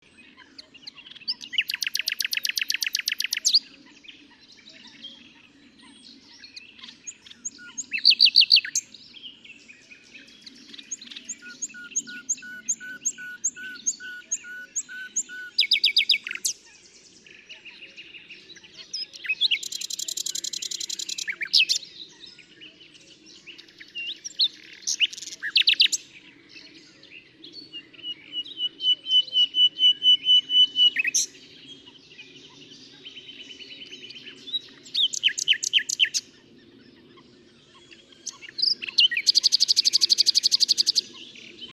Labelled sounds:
Common Nightingale (Luscinia megarhynchos)
- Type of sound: song
- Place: Cudrefin VD, Switzerland
- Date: 2007-04-29